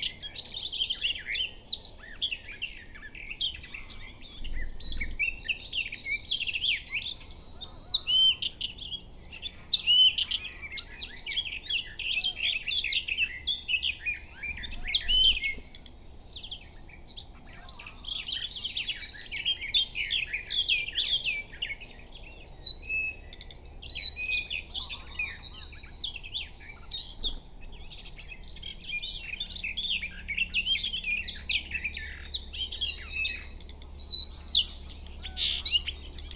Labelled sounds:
Blyth's Reed Warbler (Acrocephalus dumetorum)
- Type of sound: song